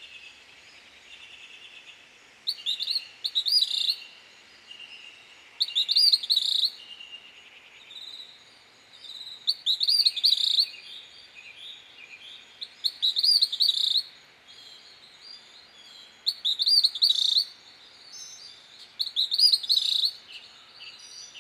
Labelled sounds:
Grey Kingbird (Tyrannus dominicensis)
- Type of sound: dawn song